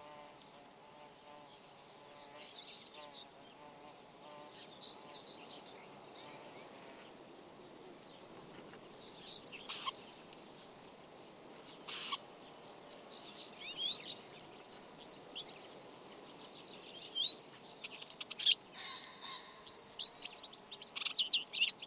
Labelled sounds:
Red-backed Shrike (Lanius collurio)